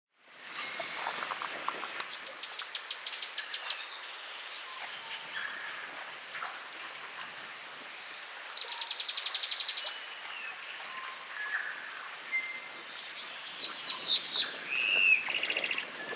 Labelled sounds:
Whitehead (Mohoua albicilla)
- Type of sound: call, song
- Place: Tawharanui Regional Park, Auckland, Auckland, New Zealand
- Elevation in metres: 20
- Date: 2016-11-24 15:00
- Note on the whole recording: Natural vocalizations from unseen birds around artificial pond with Manuka growth around it. The high "si" notes in foreground at start are from begging Anthornis melanura